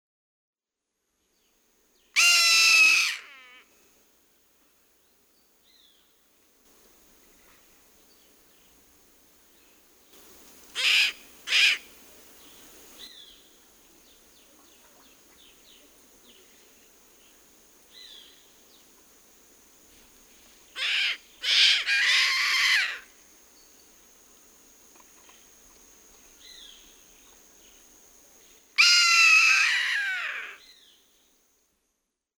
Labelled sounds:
Black Caracara (Daptrius ater)
- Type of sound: call
- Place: Orellana: 'Yuturi Lodge', s-bank Río Napo, Ecuador
- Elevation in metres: 220
- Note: Moore et al. 2013: Bird Sounds of Ecuador DVD 4 perched birds. Edited